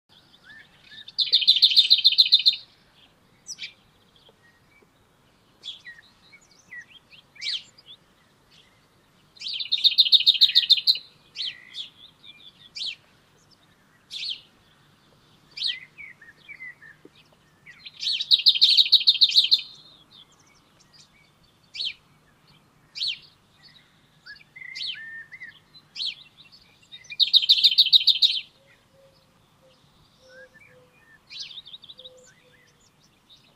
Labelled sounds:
Lesser Whitethroat (Curruca curruca)
- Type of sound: song
- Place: Brandenburg (near Tauche), Brandenburg, Germany
- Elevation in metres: 60
- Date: 2017-05-25 05:31